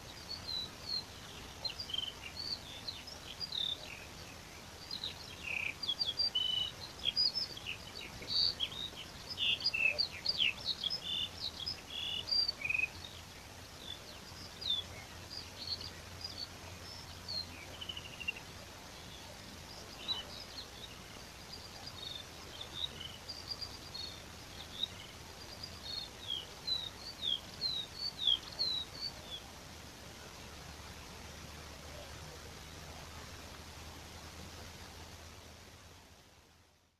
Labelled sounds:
Eurasian Skylark (Alauda arvensis)
- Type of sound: song